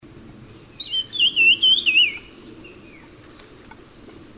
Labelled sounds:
Brown-cheeked Fulvetta (Alcippe poioicephala)
- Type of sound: song
- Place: vansda national park, India
- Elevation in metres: 10
- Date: 2012-03-11